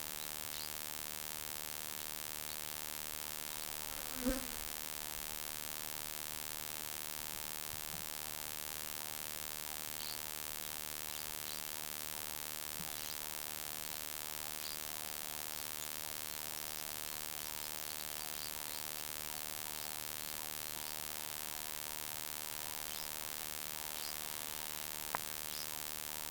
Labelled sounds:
Black-cheeked Lovebird (Agapornis nigrigenis)
- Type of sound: call